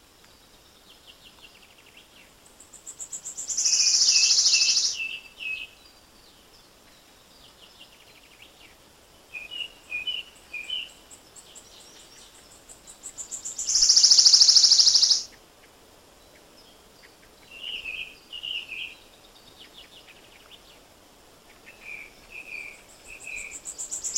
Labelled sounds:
Wood Warbler (Phylloscopus sibilatrix)